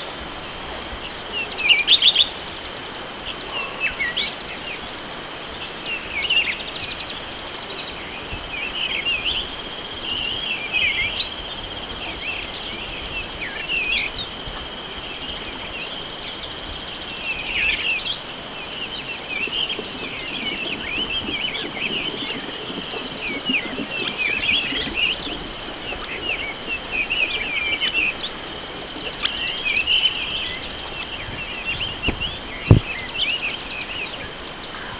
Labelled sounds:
Cape Robin-Chat (Cossypha caffra)